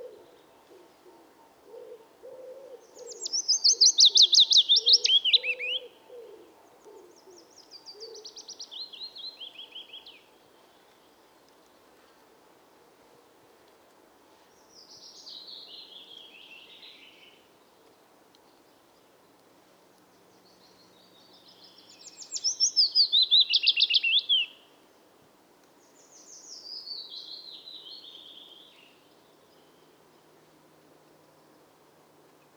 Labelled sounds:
Willow Warbler (Phylloscopus trochilus)
- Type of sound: song